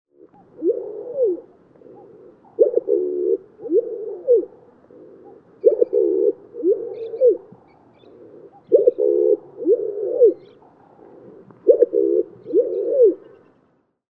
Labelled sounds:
Speckled Pigeon (Columba guinea)
- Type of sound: song
- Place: Hohenstein Lodge, Namibia
- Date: 2016-11-09 18:00